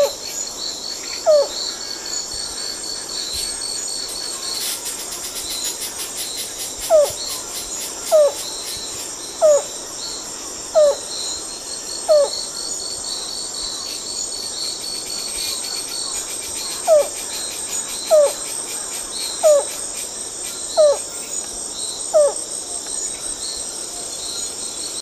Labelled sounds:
Amazonian Antpitta (Hylopezus berlepschi)
- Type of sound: song